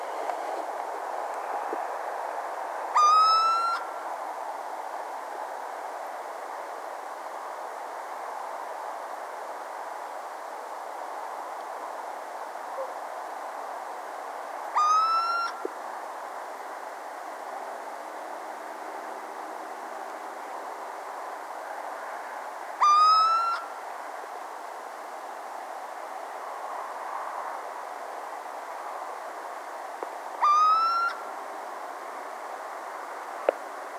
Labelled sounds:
Little Owl (Athene noctua)
- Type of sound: call
- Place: Aix-en-Provence, Bouches-du-Rhône, Provence-Alpes-Côte d'Azur, France
- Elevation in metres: 110
- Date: 2021-04-14 21:00